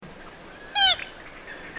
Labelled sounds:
Purple Gallinule (Porphyrio martinica)
- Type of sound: call
- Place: Cocodrilario de San Blas, Nayarit, Mexico
- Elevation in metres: 20
- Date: 2015-04-09 03:37